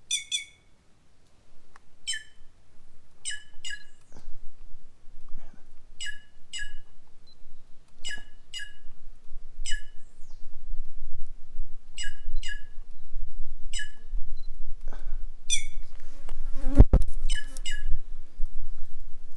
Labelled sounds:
White-naped Jay (Cyanocorax cyanopogon)
- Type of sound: song